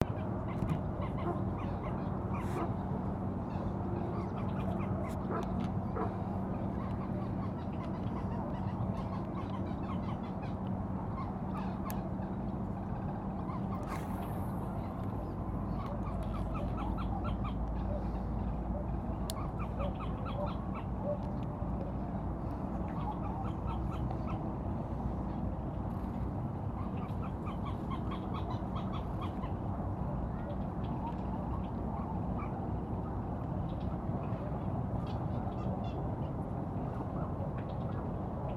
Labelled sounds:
Common Moorhen (Gallinula chloropus)
- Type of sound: call, song
- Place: Mykolaiv, Mykolaivs'kyi district, Lviv Oblast, Ukraine
- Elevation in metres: 280
- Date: 2023-08-15 20:30